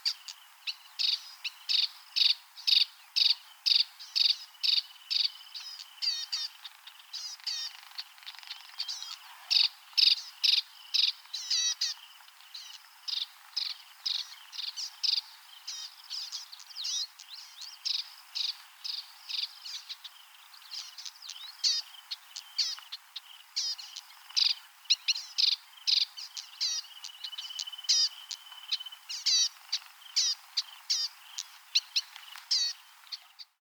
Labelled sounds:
Rock-loving Cisticola (Cisticola emini)
- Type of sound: call